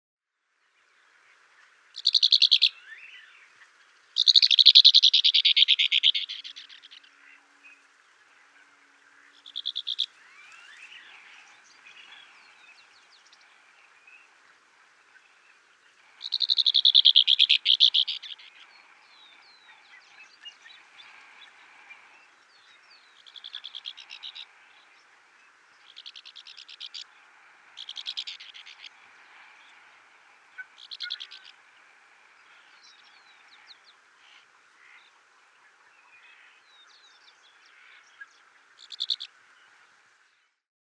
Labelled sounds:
Short-billed Miner (Geositta antarctica)
- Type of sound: call, song
- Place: Northern Tierra del Fuego, XII Región, Chile
- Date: 2018-12-12 08:30